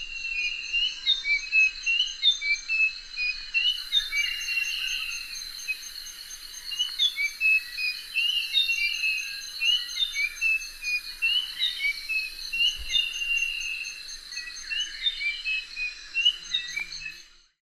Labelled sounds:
Grey-throated Tit-Flycatcher (Myioparus griseigularis)
- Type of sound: song
- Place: Budongo Eco lodge, Uganda
- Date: 2022-06-18 06:30
- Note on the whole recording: Long song